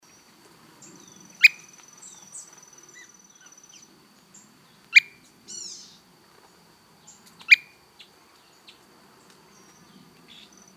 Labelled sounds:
Brown-crested Flycatcher (Myiarchus tyrannulus)
- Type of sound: call
- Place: Boa Nova, BA - dry forest, Brazil
- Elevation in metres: 650
- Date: 2002-07-25 09:14
- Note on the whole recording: mata de cipó - same bird as in XC82300